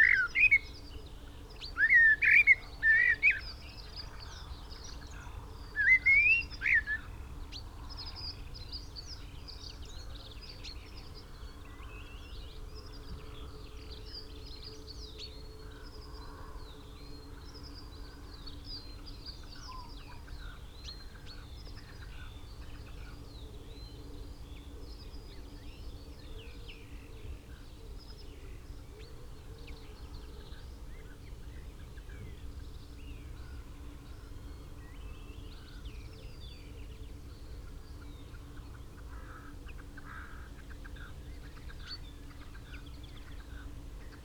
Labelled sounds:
Common Blackbird (Turdus merula)
- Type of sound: song